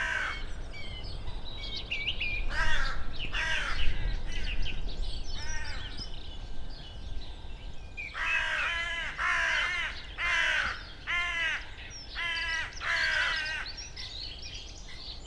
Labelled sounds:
Carrion Crow (Corvus corone)